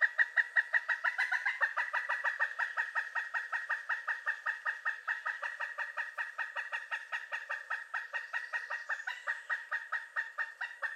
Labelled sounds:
Pileated Woodpecker (Dryocopus pileatus)
- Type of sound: call